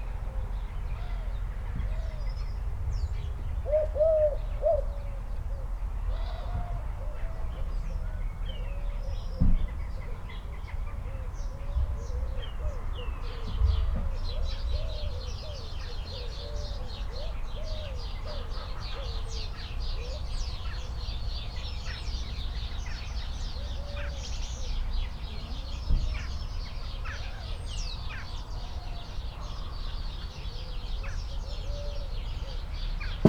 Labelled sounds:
Eurasian Collared Dove (Streptopelia decaocto)